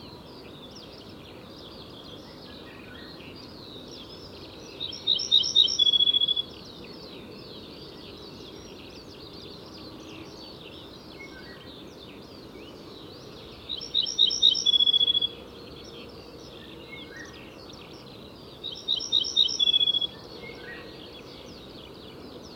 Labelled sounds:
Ortolan Bunting (Emberiza hortulana)
- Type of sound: song